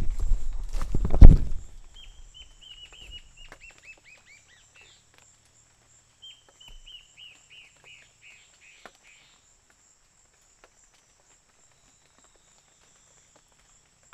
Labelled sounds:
Peruvian Warbling Antbird (Hypocnemis peruviana)
- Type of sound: song